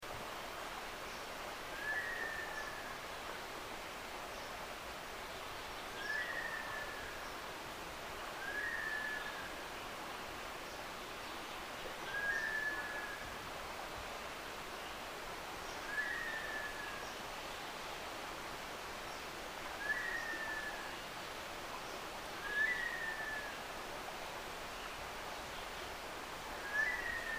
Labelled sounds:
Crested Honey Buzzard (Pernis ptilorhynchus)
- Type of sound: call
- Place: Yay Aye Forest Reserve, near Kalau, Myanmar
- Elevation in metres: 1425
- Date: 2011-01-21 11:00
- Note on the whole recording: Only 95% sure of ID. Bird seen poorly. Calling from perch in canopy of evergreen forest patch